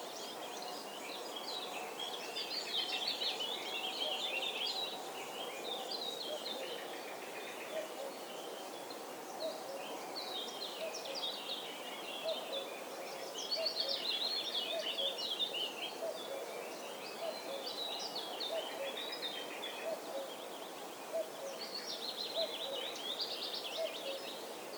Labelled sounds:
Eurasian Blackcap (Sylvia atricapilla)